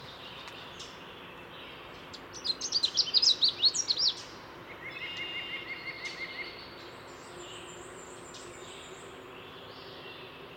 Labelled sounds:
Canada Warbler (Cardellina canadensis)
- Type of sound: song
- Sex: male
- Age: adult
- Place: Cow Path Lane, Hollis, Hillsborough County, New Hampshire, United States
- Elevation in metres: 90
- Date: 2021-05-20 06:00